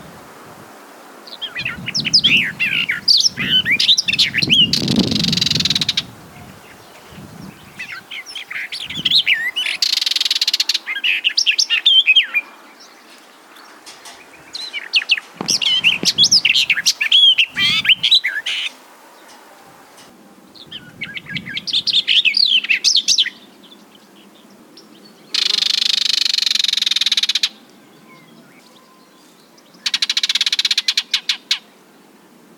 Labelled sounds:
Barred Warbler (Curruca nisoria)
- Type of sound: alarm call, song
- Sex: male
- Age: adult
- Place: Topola, Kavarna, Dobrich Province, Bulgaria
- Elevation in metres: 30
- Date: 2023-05-01 12:04
- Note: Recording modified: shortened intervals between vocalizations